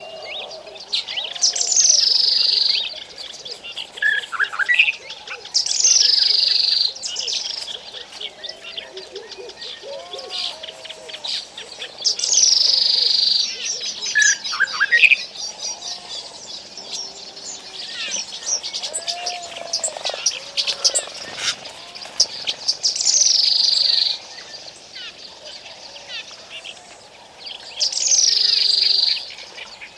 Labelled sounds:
Namaqua Warbler (Phragmacia substriata)
- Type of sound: song
- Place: Emthanjeni Local Municipality, Bo-Karoo, Northern Cape, South Africa
- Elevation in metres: 1300
- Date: 2020-10-19 07:00
- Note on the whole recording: Lots of sheep calling in recording